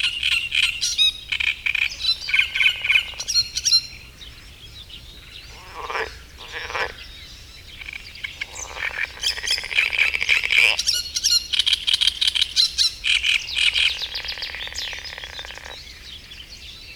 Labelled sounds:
Marsh Frog (Pelophylax ridibundus)
- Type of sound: advertisement call